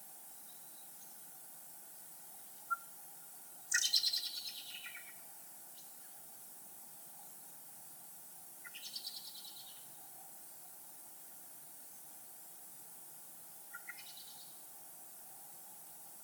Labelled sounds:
Common Blackbird (Turdus merula)
- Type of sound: call